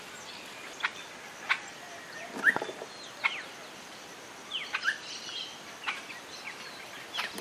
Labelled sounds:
Crested Oropendola (Psarocolius decumanus)
- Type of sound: call
- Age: adult
- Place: Monte Alegre, Comunidade Tinguizal Kalunga, Goiás, Brazil
- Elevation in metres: 460
- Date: 2023-03-23 10:34
- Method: in the hand